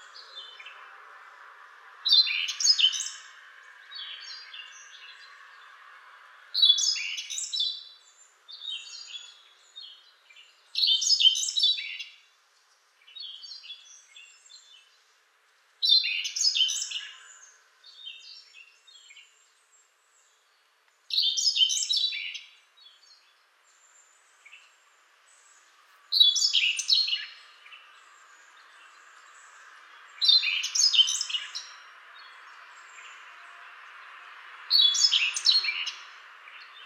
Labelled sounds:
Orange-billed Nightingale-Thrush (Catharus aurantiirostris)
- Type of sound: song